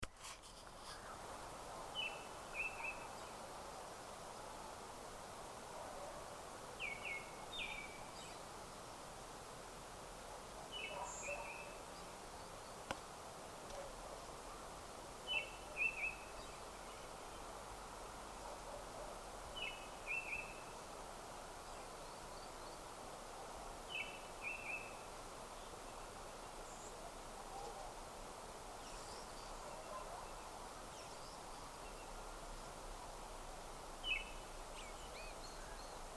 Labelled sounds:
Eyebrowed Thrush (Turdus obscurus)
- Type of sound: song
- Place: Bystrinsky District, Kamchatka Krai, Russian Federation
- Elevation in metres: 500
- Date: 2012-06-24 09:00